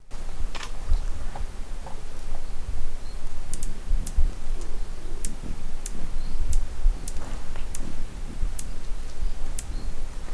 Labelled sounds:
Tyrian Metaltail (Metallura tyrianthina)
- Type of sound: call
- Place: Serranía de Sucuncuca, Miraflores, Boyacá, Colombia
- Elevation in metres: 2400
- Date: 2019-05-04 09:50